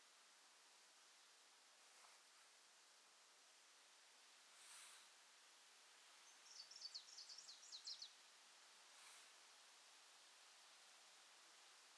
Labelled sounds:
Greenish Warbler (Phylloscopus trochiloides)
- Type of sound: song